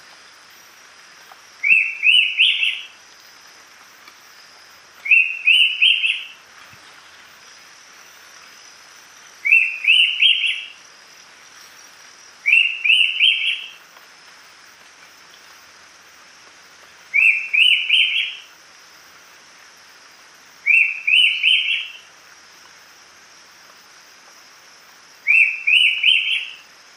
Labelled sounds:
Rufous-tailed Attila (Attila phoenicurus)